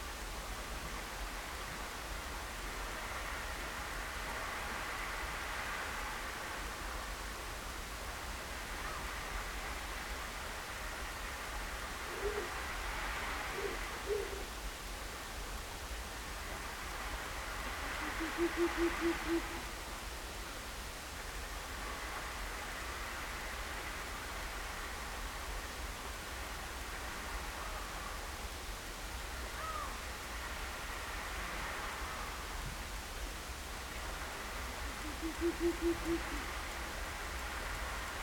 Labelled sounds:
Ural Owl (Strix uralensis)
- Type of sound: song